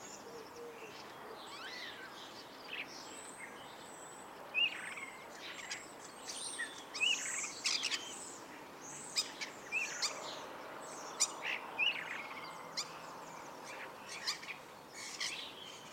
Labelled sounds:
Common Starling (Sturnus vulgaris)
- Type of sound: call